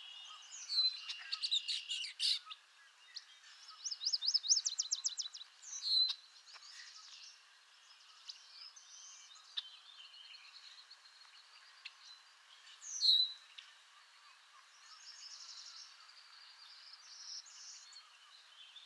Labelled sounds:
Red-winged Blackbird (Agelaius phoeniceus)